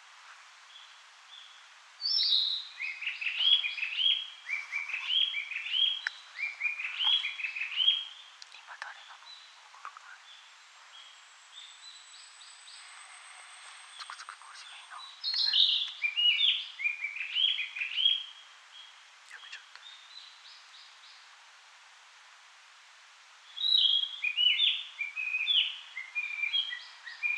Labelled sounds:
Narcissus Flycatcher (Ficedula narcissina)
- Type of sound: song